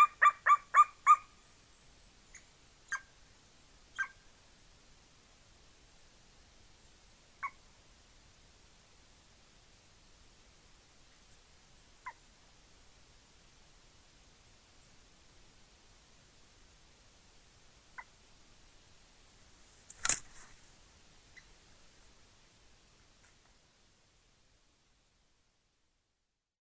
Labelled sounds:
Golden Eagle (Aquila chrysaetos)
- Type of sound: call